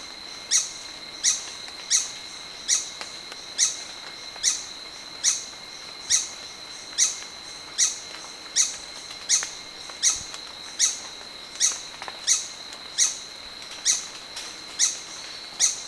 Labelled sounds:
Green Hermit (Phaethornis guy)
- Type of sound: song